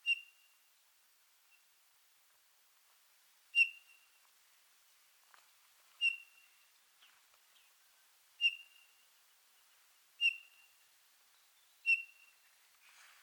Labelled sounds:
Townsend's Solitaire (Myadestes townsendi)